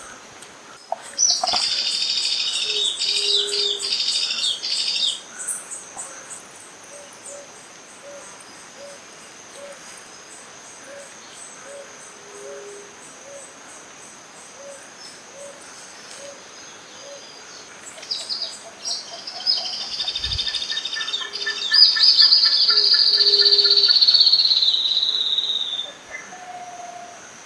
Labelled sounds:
Grey Elaenia (Myiopagis caniceps)
- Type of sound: song
- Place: Silvânia, Goiás, Floresta Nacional de Silvânia., Brazil
- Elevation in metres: 950
- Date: 2022-03-11 9:19